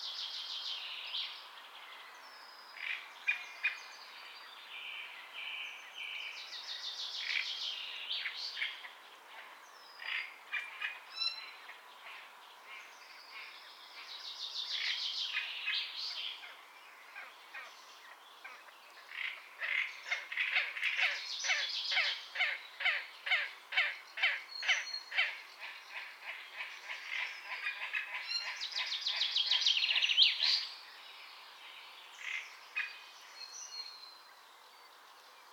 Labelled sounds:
Great Reed Warbler (Acrocephalus arundinaceus)